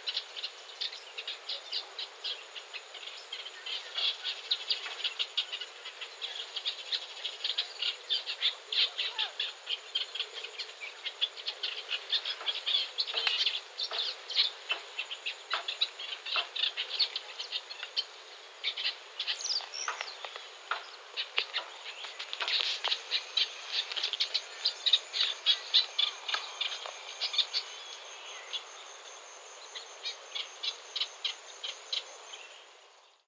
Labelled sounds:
African Reed Warbler (Acrocephalus baeticatus)
- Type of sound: song